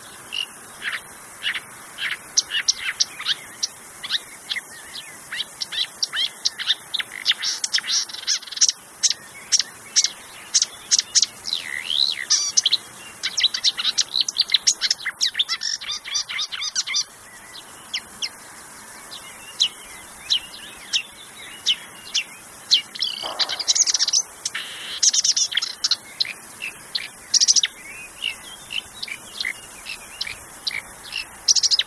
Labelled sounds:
Marsh Warbler (Acrocephalus palustris)
- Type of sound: song